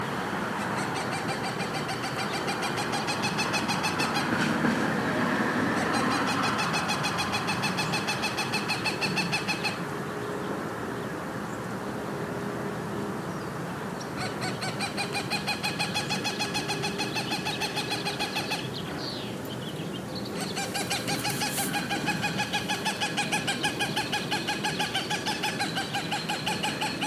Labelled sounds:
Cooper's Hawk (Accipiter cooperii)
- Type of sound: alarm call
- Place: East Loma Alta Drive, Altadena, Los Angeles County, California, United States
- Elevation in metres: 460
- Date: 2017-09-28 08:23